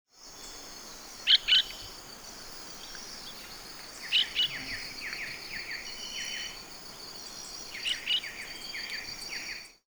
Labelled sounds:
Spot-winged Parrotlet (Touit stictopterus)
- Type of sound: call
- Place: Wildsumaco, 5km NW Guagua Sumaco, Napo, Ecuador
- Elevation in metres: 1450
- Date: 2011-03-01 11:30
- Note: Quick flyby